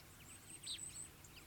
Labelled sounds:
Richard's Pipit (Anthus richardi)
- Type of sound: flight call
- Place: Carolles, Manche, Normandie, France
- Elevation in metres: 40
- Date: 2020-10-18 09:00
- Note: En migration active